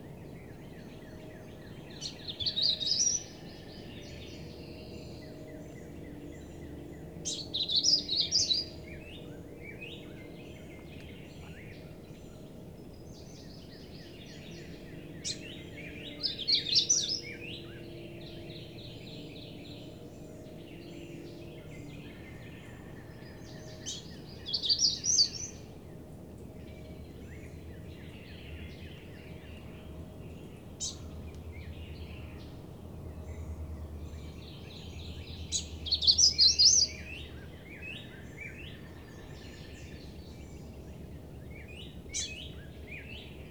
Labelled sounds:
Magnolia Warbler (Setophaga magnolia)
- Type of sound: call, song
- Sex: male
- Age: adult
- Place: Swan Creek WMA, Limestone County, Alabama, United States
- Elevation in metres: 180
- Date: 2020-05-09 06:30
- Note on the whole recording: Singing and calling from tree along woodland path